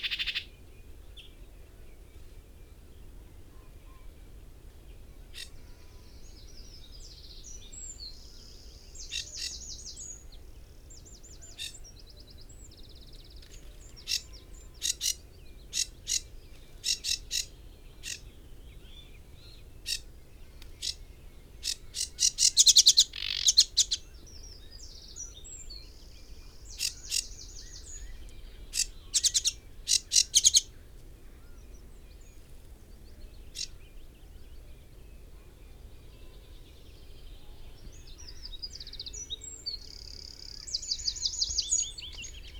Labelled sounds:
Sedge Warbler (Acrocephalus schoenobaenus)
- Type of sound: song